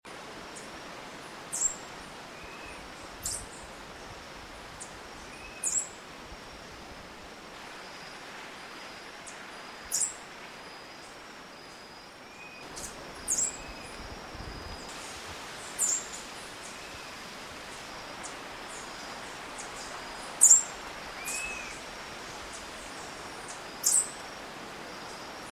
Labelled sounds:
Pirre Warbler (Basileuterus ignotus)
- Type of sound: call
- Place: cloud forest above Pirre Camp, Cerro Pirre, Darien, Panama
- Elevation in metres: 1400
- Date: 2010-01-07 10:00
- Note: Bad wind noise and many cuts, but the species has since proved to be very responsive to this call